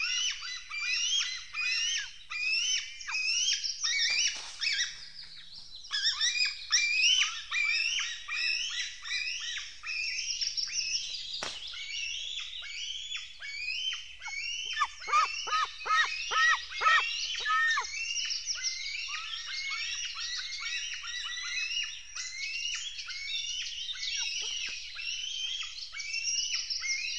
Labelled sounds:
White-tailed Eagle (Haliaeetus albicilla)
- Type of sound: begging call